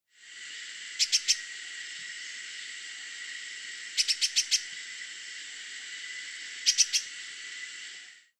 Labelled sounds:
Little Spiderhunter (Arachnothera longirostra)